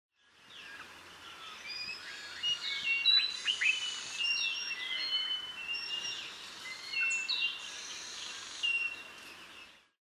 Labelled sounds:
Dark-backed Weaver (Ploceus bicolor)
- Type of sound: song
- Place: Xumeni Forest, Kwazulu-Natal, South Africa
- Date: 2014-10-30 09:00